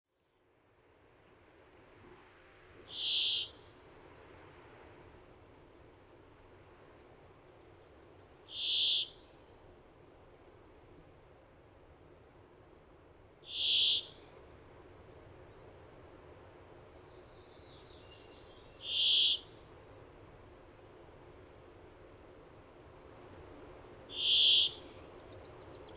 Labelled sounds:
Brambling (Fringilla montifringilla)
- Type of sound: song
- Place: Tynset, Hedmark, Norway
- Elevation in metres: 950
- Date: 2013-06-15 09:00